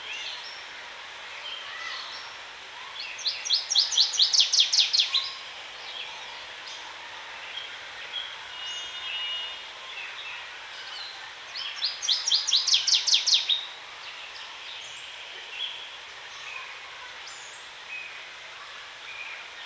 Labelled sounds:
Northern Waterthrush (Parkesia noveboracensis)
- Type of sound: song